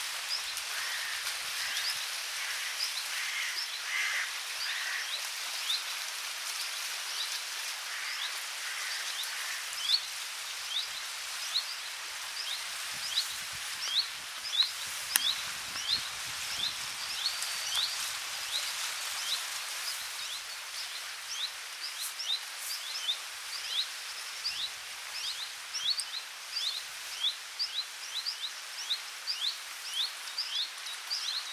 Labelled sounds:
Common Chiffchaff (Phylloscopus collybita)